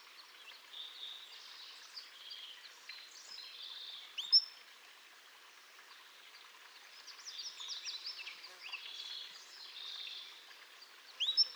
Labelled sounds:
Cordilleran Flycatcher (Empidonax occidentalis)
- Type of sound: song